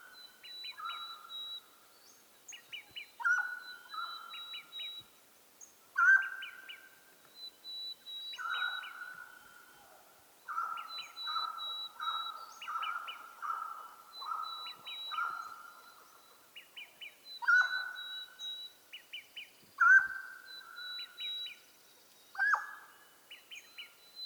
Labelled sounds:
Mountain Quail (Oreortyx pictus)